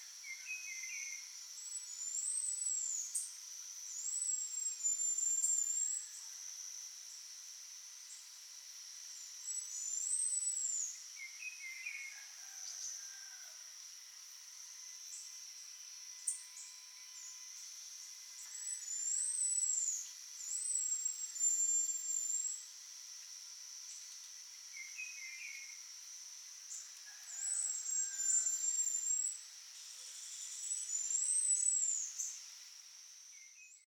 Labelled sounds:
Bicol Ground Warbler (Robsonius sorsogonensis)